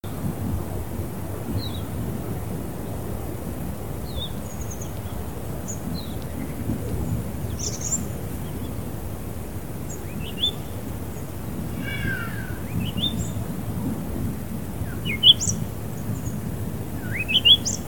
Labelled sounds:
Cape Robin-Chat (Cossypha caffra)
- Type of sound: call
- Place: DeMorgenzon Wine Farm, Stellenbosch, Cape Winelands, Western Cape, South Africa
- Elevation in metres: 300
- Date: 2016-02-27 08:00
- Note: This call was recorded in the natural vegetation patch on a Stellenbosch Wine farm